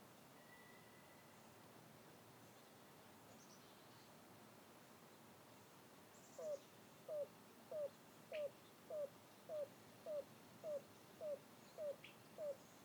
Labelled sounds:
Yellow-billed Cuckoo (Coccyzus americanus)
- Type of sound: call